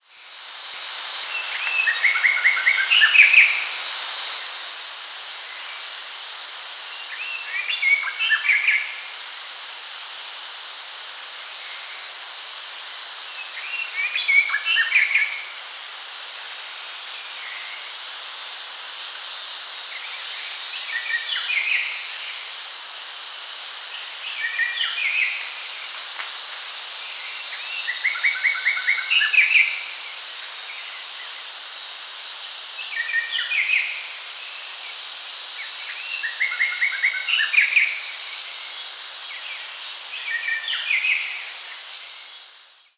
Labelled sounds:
Lesser Racket-tailed Drongo (Dicrurus remifer)
- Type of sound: song
- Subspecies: tectirostris
- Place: Doi Inthanon National Park, KM 37.5, Thailand
- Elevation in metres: 1700
- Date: 2021-03-26 11:51
- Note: A group of this species was seen in this spot an hour earlier... I also counted 19 Eyebrowed Thrush cross the trail rising up from the understorey at this spot